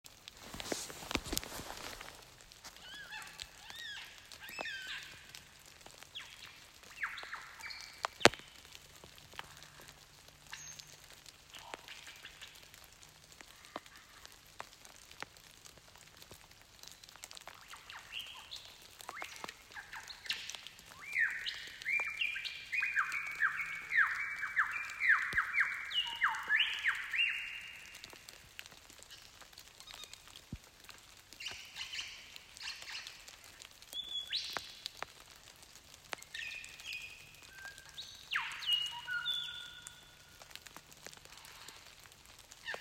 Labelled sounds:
Superb Lyrebird (Menura novaehollandiae)
- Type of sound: imitation, song, mimicry/imitation, rain
- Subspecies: victoriae
- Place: Black Range State Forest, Murrindindi, Murrindindi Shire, Victoria, Australia
- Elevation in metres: 380
- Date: 2019-07-09 07:30